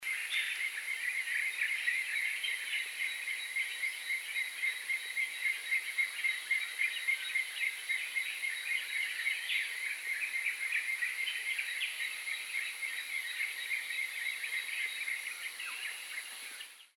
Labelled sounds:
Black-throated Apalis (Apalis jacksoni)
- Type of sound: song
- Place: Ruhija, Bwindi Impenetrable Forest, Kisoro, Western Region, Uganda
- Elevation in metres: 2400
- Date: 2015-02-26 08:25